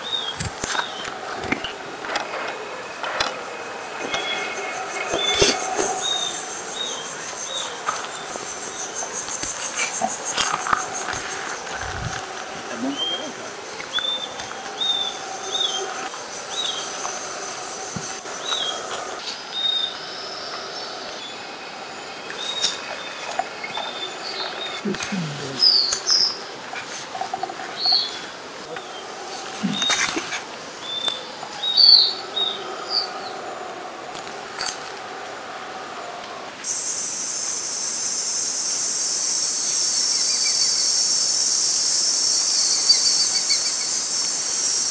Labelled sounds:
Grey-crowned Flatbill (Tolmomyias poliocephalus)
- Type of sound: song
- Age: adult
- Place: Reserva Natural da Vale - Linhares, Espirito Santo, Brazil
- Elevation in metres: 70
- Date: 2019-10-18 8:59